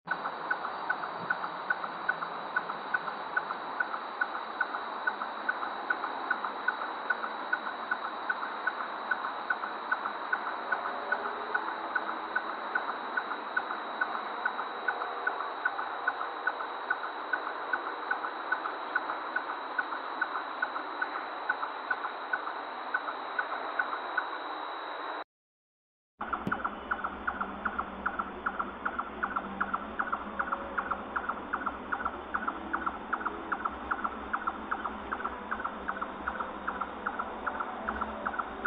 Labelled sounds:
Red-necked Nightjar (Caprimulgus ruficollis)
- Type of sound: song
- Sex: male
- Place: parque del alamillo, sevilla, andalucía, Spain
- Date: 2015-06-12
- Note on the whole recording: Este archivo es una compilación de varias estrofas diferentes de un mismo macho. la diferentes sonoridad de cada una de ellas es causada por cantar en distintos lugares, aunque cercanos unos de otros. Gran parque periurbano con vegetación autóptona y dos lagunas. La grabación está hecha al anochecer, cerca de uno de esos lagos